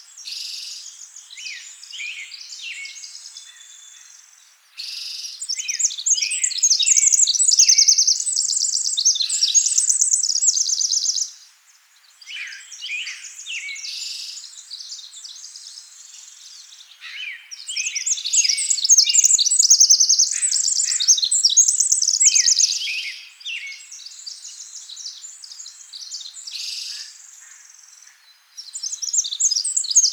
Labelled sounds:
Pacific Wren (Troglodytes pacificus)
- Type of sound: song